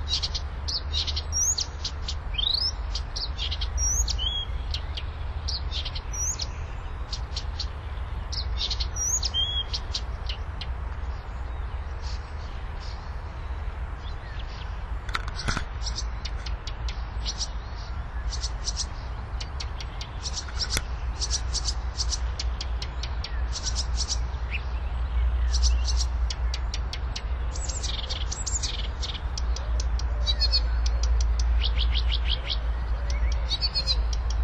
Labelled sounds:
Blyth's Reed Warbler (Acrocephalus dumetorum)
- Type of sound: song